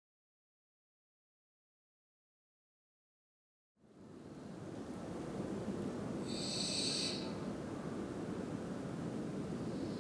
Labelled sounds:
Western Barn Owl (Tyto alba)